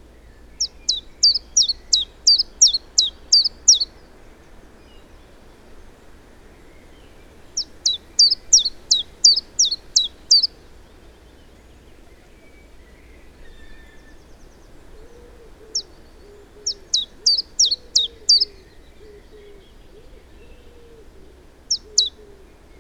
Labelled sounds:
Common Chiffchaff (Phylloscopus collybita)
- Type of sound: song